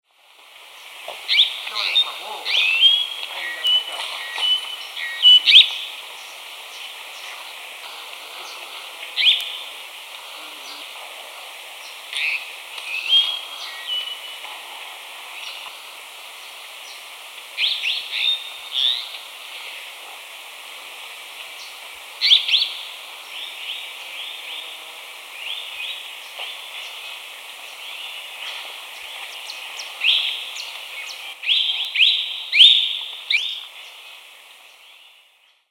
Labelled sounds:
Blossom-headed Parakeet (Psittacula roseata)
- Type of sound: song
- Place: Kazunma, Myanmar
- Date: 2003-12-30